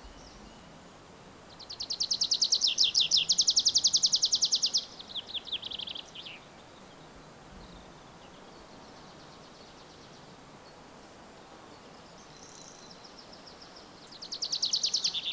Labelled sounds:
Tree Pipit (Anthus trivialis)
- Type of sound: song